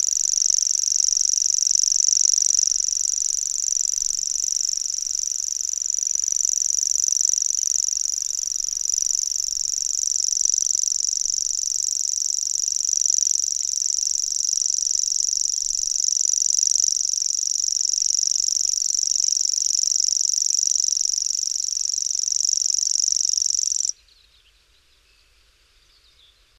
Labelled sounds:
Common Grasshopper Warbler (Locustella naevia)
- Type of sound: song